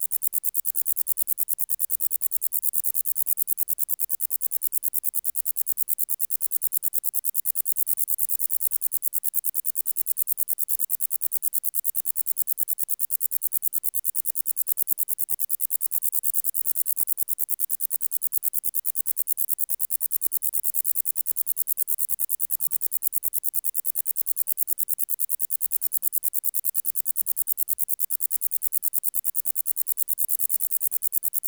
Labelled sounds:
Croatian Meadow Bush-cricket (Bicolorana kraussi)
- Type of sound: calling song